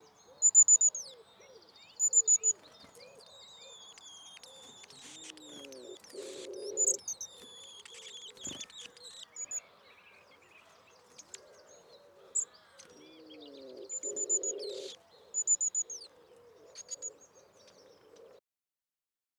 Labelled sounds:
Long-tailed Tit (Aegithalos caudatus)
- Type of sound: begging call, bubbling song & begging call of incubating female, female
- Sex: female
- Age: adult
- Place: Great Britain (near Hessay), York, England, United Kingdom
- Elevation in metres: 20
- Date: 2020-04-25 10:00
- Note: bubbling song from incubating female being fed by male; female begging call sisisisi; mic 5 cm from nest